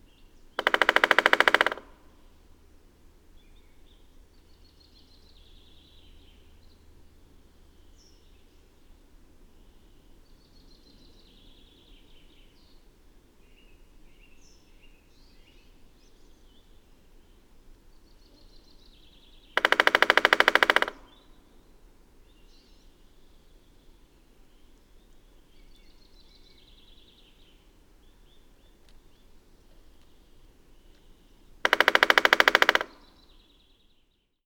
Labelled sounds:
Eurasian Three-toed Woodpecker (Picoides tridactylus)
- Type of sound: drumming